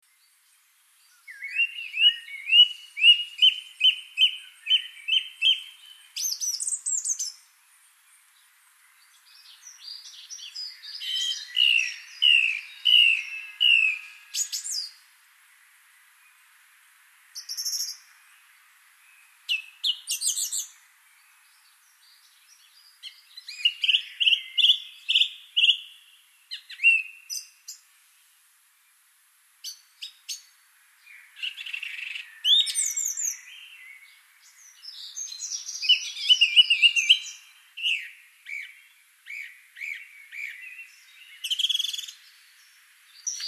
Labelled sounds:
Song Thrush (Turdus philomelos)
- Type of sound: song
- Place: Laarne, East Flanders, Flemish Region, Belgium
- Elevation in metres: 5
- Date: 2013-06-25 07:30